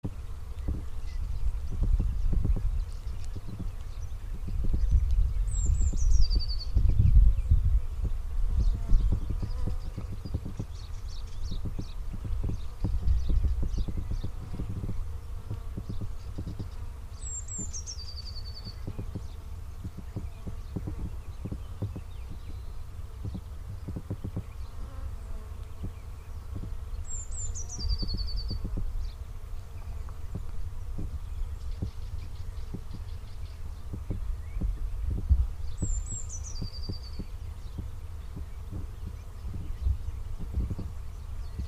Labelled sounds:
Eurasian Blue Tit (Cyanistes caeruleus)
- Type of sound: song
- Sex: male
- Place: lora del río, sevilla, andalucía, Spain
- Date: 2014-03-15
- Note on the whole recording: Part 2 of 3. Mediterranean mixed forest with Pinus Pinea, Olea Europaea and Quercus Spp, with much bush of Mirtus Comunis, Cistus Spp and another species. Parte 2 de 3 de la grabación. Bosque mediterráneo de pinos, olivos y encinas con abundante matorral de mirto, jara y otras especies